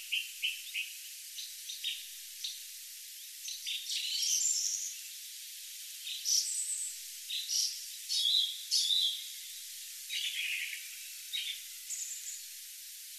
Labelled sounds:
Song Thrush (Turdus philomelos)
- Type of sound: song